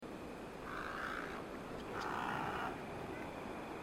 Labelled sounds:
White-faced Heron (Egretta novaehollandiae)
- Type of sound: call
- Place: Port Fairy, Victoria, Australia
- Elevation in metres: 10
- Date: 2016-04-03 18:00
- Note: A bird calling as it takes off from the bank of a river at dusk